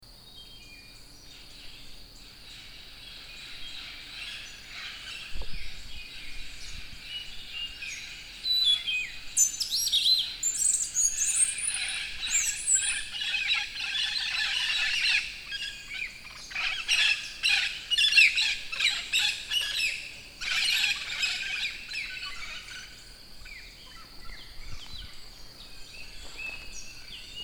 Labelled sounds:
Tucuman Amazon (Amazona tucumana)
- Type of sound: call
- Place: Alto del Monolito, PN Calilegua, Jujuy, Argentina
- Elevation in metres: 1900
- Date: 2013-01-25 11:00